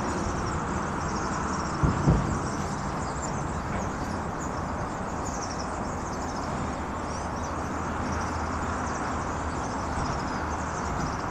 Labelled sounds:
European Serin (Serinus serinus)
- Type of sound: song